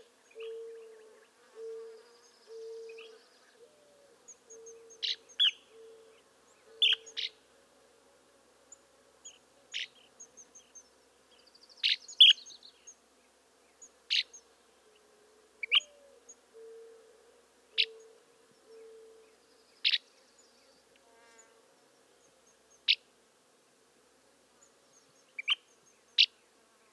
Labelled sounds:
American Grey Flycatcher (Empidonax wrightii)
- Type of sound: call